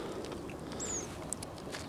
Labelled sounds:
Red-throated Pipit (Anthus cervinus)
- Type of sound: call, flight call
- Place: Aqaba, Aqaba Qasabah District, Aqaba Governorate, Jordan
- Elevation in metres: 20
- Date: 2023-04-09 10:00